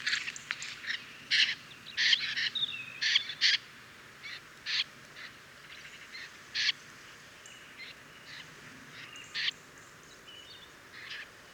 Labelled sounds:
Common Snipe (Gallinago gallinago)
- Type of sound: flight call
- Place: Arrondissement de Palaiseau (near Gif-sur-Yvette), Essonne, Île-de-France, France
- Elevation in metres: 70
- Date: 2023-01-22 08:00